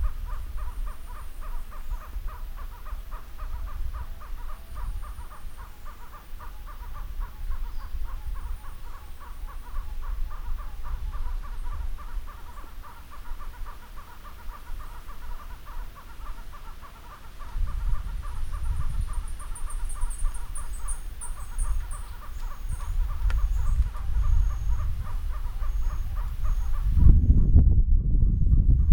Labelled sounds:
Slaty-tailed Trogon (Trogon massena)
- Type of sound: song